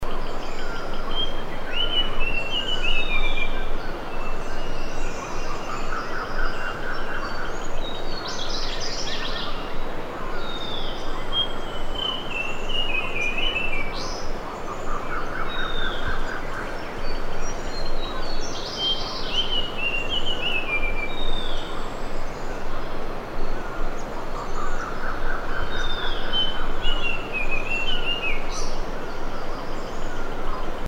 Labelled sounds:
Pale Blue Flycatcher (Cyornis unicolor)
- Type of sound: song
- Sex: male
- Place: Eaglenest Wildlife Sanctuary, Arunachal Pradesh, India
- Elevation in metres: 1300
- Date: 2011-04-19 09:30